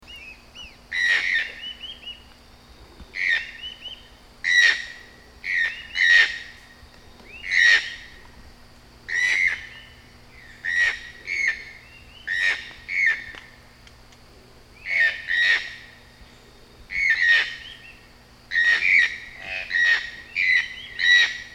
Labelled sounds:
Channel-billed Toucan (Ramphastos vitellinus)
- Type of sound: song
- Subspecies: ariel
- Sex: female, male
- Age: adult
- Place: Miracatu, São Paulo, Brazil
- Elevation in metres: 480
- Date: 2022-07-09 08:00